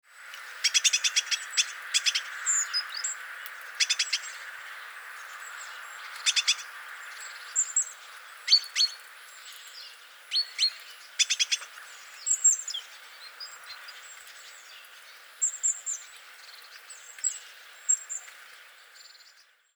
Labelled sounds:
Great Tit (Parus major)
- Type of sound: call
- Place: Mława (near Mlawa), Mława County, Masovian Voivodeship, Poland
- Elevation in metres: 140
- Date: 2013-03-17 14:00